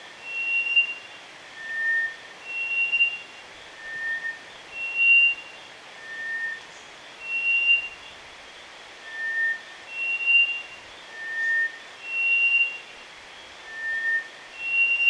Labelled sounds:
Chestnut-breasted Wren (Cyphorhinus thoracicus)
- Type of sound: song